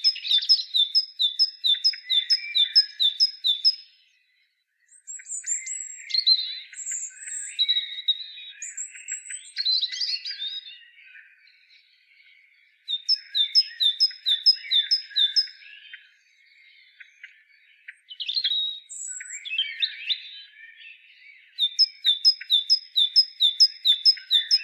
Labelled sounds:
Great Tit (Parus major)
- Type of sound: song